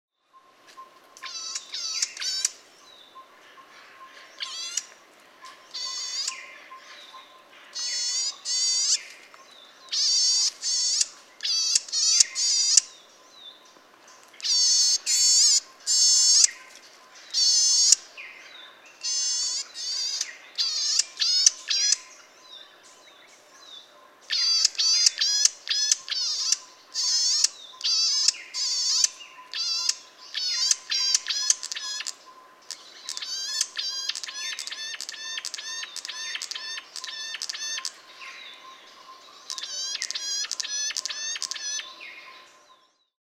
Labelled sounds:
Grey-backed Camaroptera (Camaroptera brevicaudata)
- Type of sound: call
- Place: Mbulo forest, North-western province, Zambia
- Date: 2019-09-27 06:30